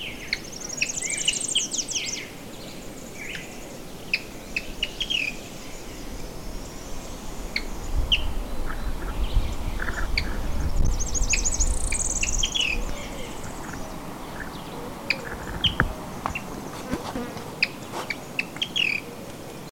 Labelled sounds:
Pearly-vented Tody-Tyrant (Hemitriccus margaritaceiventer)
- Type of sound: song